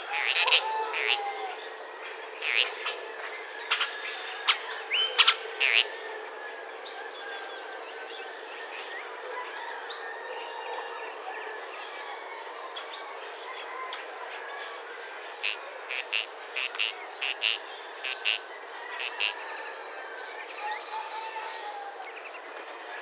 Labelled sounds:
Masked Tityra (Tityra semifasciata)